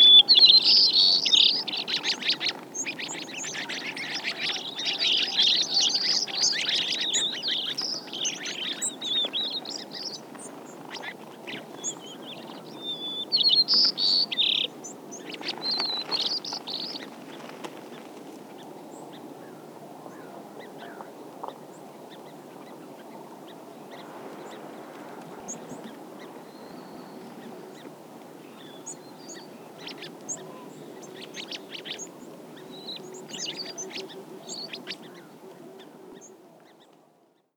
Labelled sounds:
White-crowned Sparrow (Zonotrichia leucophrys)